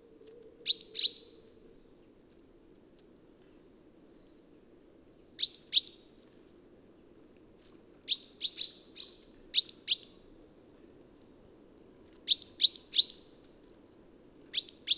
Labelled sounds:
Great Tit (Parus major)
- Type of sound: alarm call